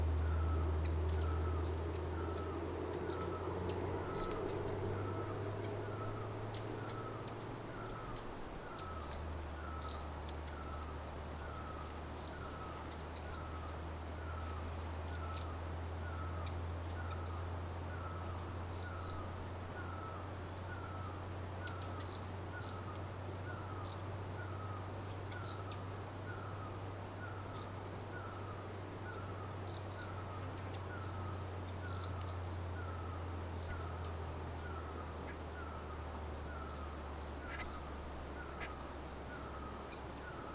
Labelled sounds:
Black-throated Bushtit (Aegithalos concinnus)
- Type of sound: call
- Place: Pahompok National Park, Fang, Chiang Mai, Thailand
- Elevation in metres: 900
- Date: 2013-11-25 12:00